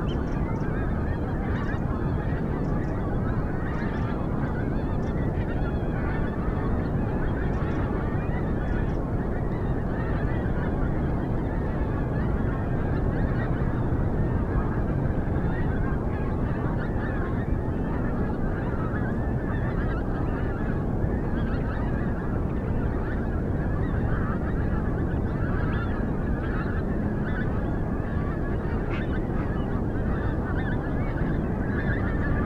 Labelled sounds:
Pink-footed Goose (Anser brachyrhynchus)